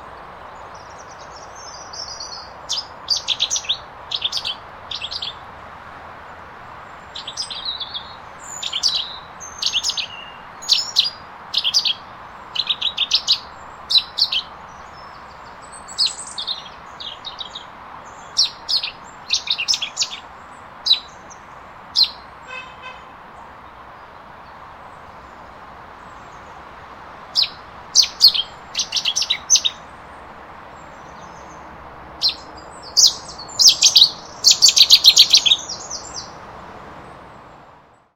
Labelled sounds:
Cetti's Warbler (Cettia cetti)
- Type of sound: song